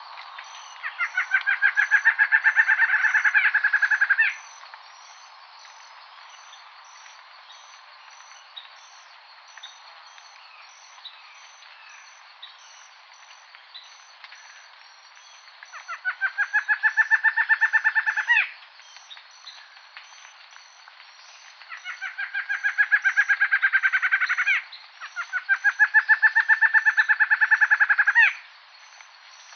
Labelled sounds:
Barred Antshrike (Thamnophilus doliatus)
- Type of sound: song
- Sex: female, male
- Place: Benito Juárez, Quintana Roo, Mexico
- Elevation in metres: 20
- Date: 2016-08-15 07:30